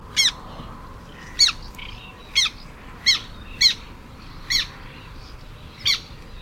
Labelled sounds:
Black Tern (Chlidonias niger)
- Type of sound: call
- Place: Gmina Goniądz (near Goniądz), moniecki, podlaskie, Poland
- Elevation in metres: 110
- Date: 2011-05-24 07:00